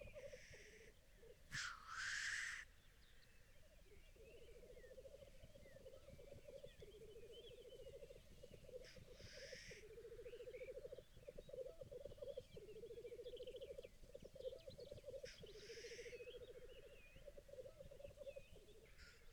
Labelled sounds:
Black Grouse (Lyrurus tetrix)